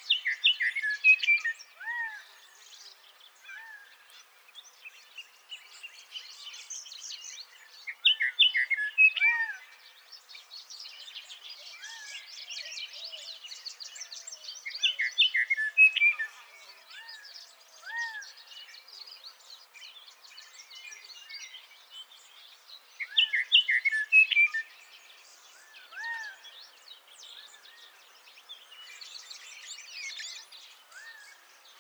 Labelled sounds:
Scott's Oriole (Icterus parisorum)